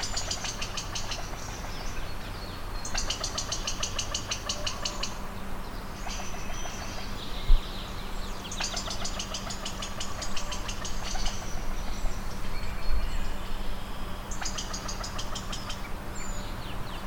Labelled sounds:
California Quail (Callipepla californica)